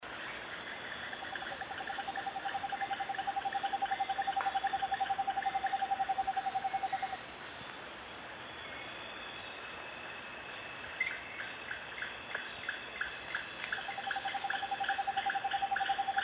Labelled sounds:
Black-capped Screech Owl (Megascops atricapilla)
- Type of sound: song
- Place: Estação Ecológica de Murici, Murici, Alagoas, Brazil
- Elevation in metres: 580
- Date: 2002-10-09 22:00
- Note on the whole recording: DCB 427-11